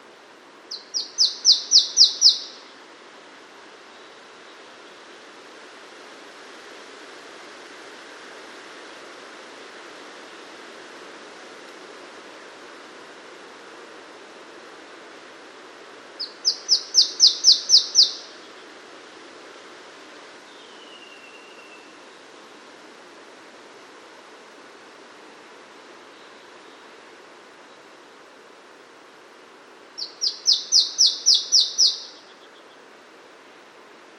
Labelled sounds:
Rufous Scrubbird (Atrichornis rufescens)